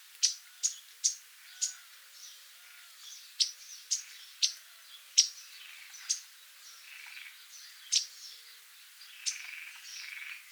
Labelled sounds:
Cetti's Warbler (Cettia cetti)
- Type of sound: alarm call, call
- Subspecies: cetti
- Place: Mexilhoeira Grande, Portimão, Faro, Portugal
- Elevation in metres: 80
- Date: 2019-06-29 07:30